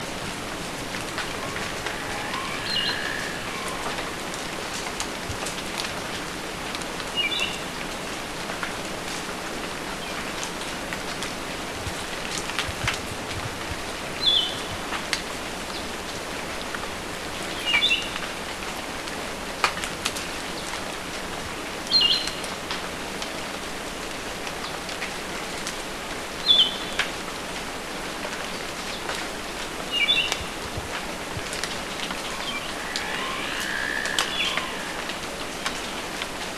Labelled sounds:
Wattled Guan (Aburria aburri)
- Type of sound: song
- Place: San Isidro lodge, Napo, Ecuador
- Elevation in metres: 1800
- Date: 2006-02-14 06:00
- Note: ID certainty 100%. (Archiv. tape 191 side B track 25 seq. A)